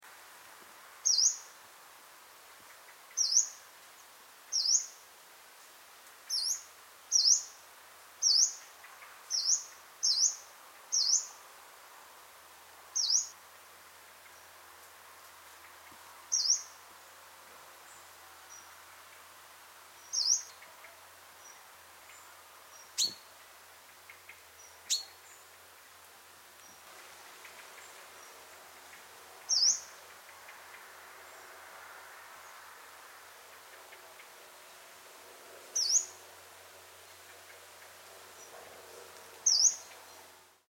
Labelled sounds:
Yellow-browed Warbler (Phylloscopus inornatus)
- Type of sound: call
- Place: Krimbos, De Cocksdorp, Texel, Netherlands
- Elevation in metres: 0
- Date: 2013-10-18 14:30